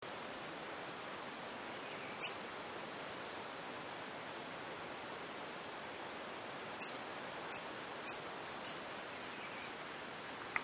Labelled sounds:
Grey-headed Tanager (Eucometis penicillata)
- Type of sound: call
- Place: Porto Estrela, Mato Grosso, Brazil
- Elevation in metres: 300
- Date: 2017-03-05 16:30